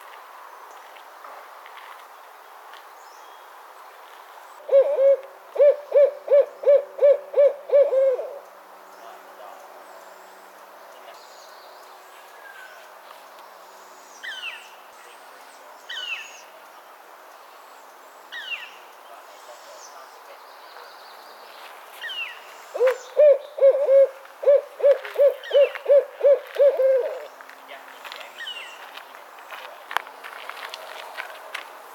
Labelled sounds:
Barred Owl (Strix varia)
- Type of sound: call
- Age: adult
- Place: Swan Lake, Victoria, Vancouver Island, BC, Canada
- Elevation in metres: 10
- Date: 2022-05-20 14:30
- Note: Calls from a single adult perched high in woods near Swan Lake